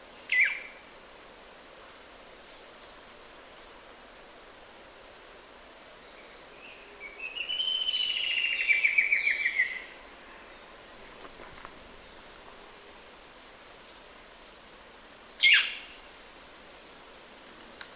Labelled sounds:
Ivory-billed Woodcreeper (Xiphorhynchus flavigaster)
- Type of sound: song and call